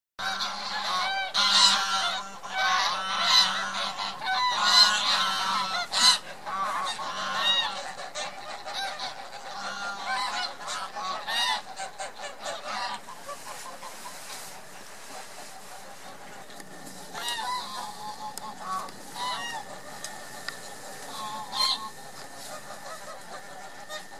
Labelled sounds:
Greylag Goose (Anser anser)
- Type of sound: call
- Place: Mazères, Ariège, Occitanie, France
- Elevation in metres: 220
- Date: 2015-10-20 15:00